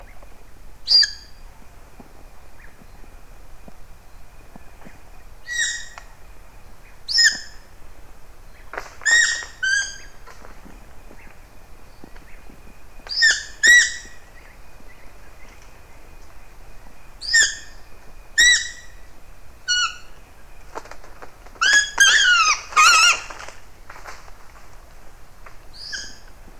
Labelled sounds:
Stygian Owl (Asio stygius)
- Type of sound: call
- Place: Yacambu NP, Lara, Venezuela
- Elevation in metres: 1300
- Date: 1997-03-08 05:00
- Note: ID certainty 70%. (Archiv. tape 54 side A track 1 seq. B)